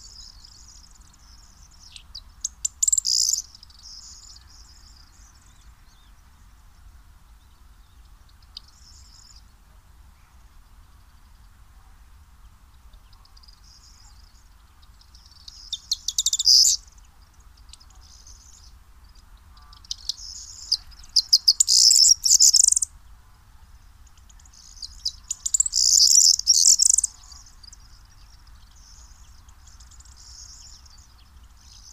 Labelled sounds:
Corn Bunting (Emberiza calandra)